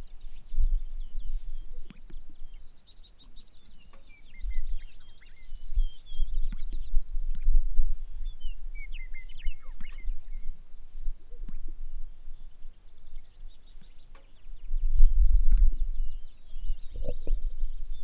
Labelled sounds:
Sage Grouse (Centrocercus urophasianus)